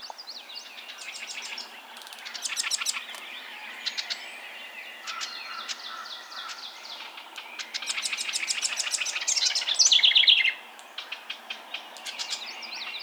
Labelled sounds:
House Wren (Troglodytes aedon)
- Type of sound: call, song, pair
- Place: Prime Hook, DE, United States
- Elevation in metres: 0
- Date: 2011-05-01 07:24